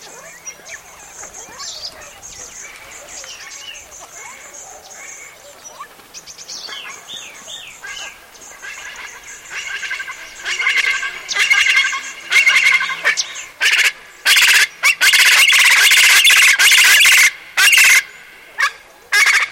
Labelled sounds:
Tibetan Eared Pheasant (Crossoptilon harmani)